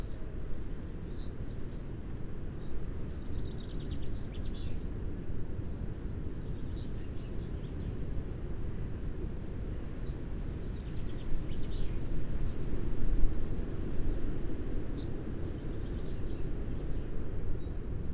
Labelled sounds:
Goldcrest (Regulus regulus)
- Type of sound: call
- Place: Ryedale District (near Helperthorpe), North Yorkshire, England, United Kingdom
- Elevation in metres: 90
- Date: 2016-03-27 07:22
- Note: Goldcrest call ... not filtered ... parabolic ... background noise